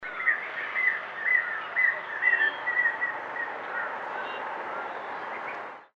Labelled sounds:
Palani Laughingthrush (Montecincla fairbanki)
- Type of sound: call
- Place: Munnar, Idukki County, Kerala, India
- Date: 2017-04-15 17:45